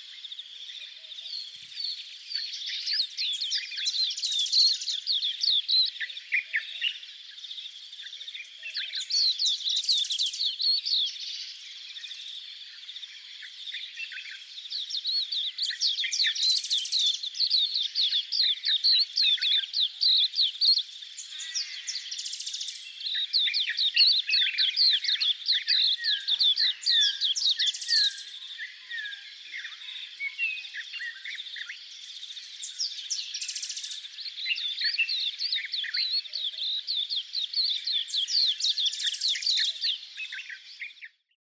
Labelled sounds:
Pale White-eye (Zosterops flavilateralis)